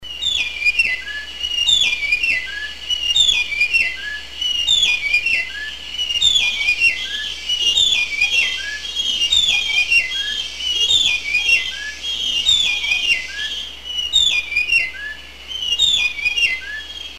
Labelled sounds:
Sooty-headed Wren (Pheugopedius spadix)
- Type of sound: song
- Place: RNA El Paujil, Serrania de las Quinchas, Santander, Colombia
- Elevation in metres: 600
- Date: 2005-07-28 10:41